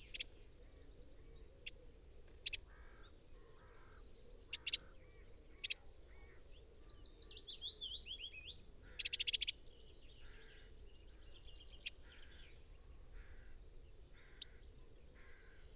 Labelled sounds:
Eurasian Wren (Troglodytes troglodytes)